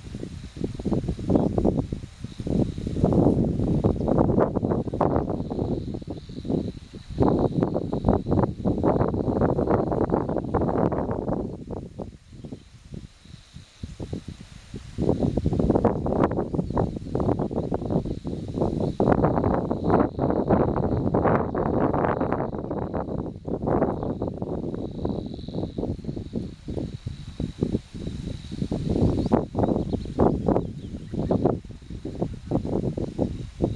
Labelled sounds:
Bluethroat (Luscinia svecica)
- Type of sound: imitation, song
- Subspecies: volgae
- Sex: male
- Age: adult
- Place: Toky, Pidvolochys'kyi district, Ternopil's'ka oblast, Ukraine
- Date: 2021-05-02 19:40